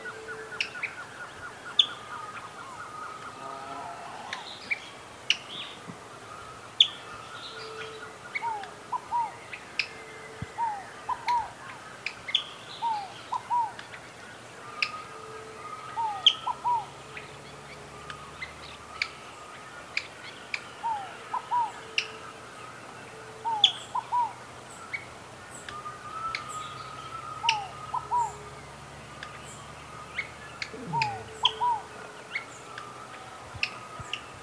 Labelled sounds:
Pearly-vented Tody-Tyrant (Hemitriccus margaritaceiventer)
- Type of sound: call